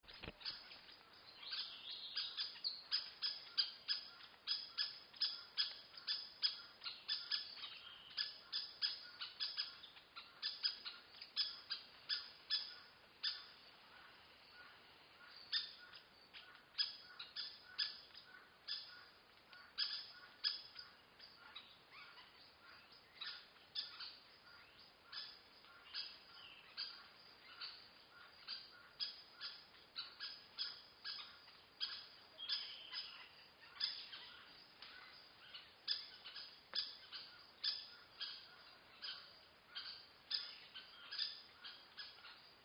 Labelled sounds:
Streaked Flycatcher (Myiodynastes maculatus)
- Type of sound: song
- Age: adult
- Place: Apia, Apía, Risaralda, Colombia
- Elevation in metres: 1900
- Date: 2020-07-19 09:00